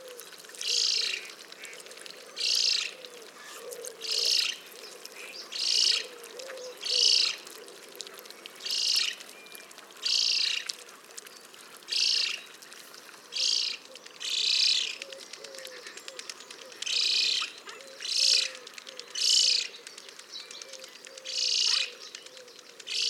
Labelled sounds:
Eurasian Spoonbill (Platalea leucorodia)
- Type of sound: call